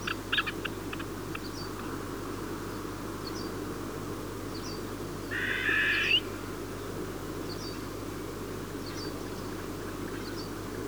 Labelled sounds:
Barbary Partridge (Alectoris barbara)
- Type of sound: song